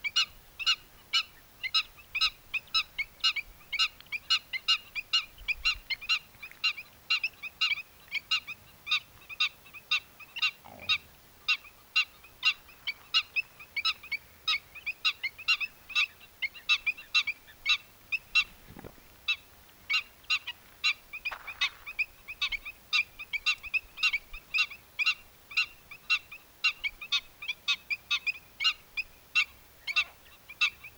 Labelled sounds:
Black-winged Stilt (Himantopus himantopus)
- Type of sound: call